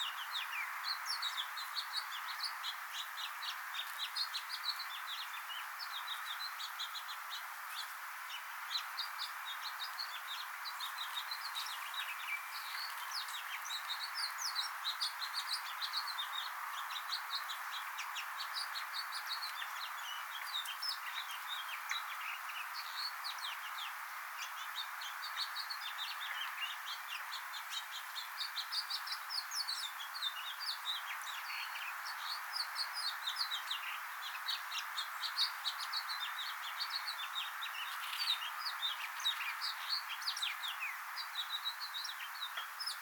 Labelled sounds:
House Finch (Haemorhous mexicanus)
- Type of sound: call